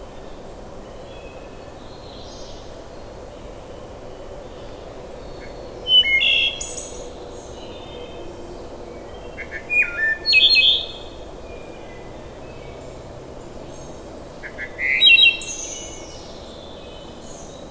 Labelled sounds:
Wood Thrush (Hylocichla mustelina)
- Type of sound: song